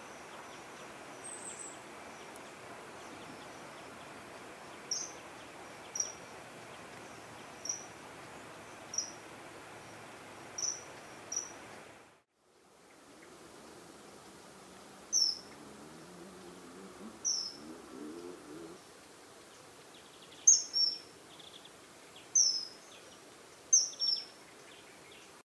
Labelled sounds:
Common Kingfisher (Alcedo atthis)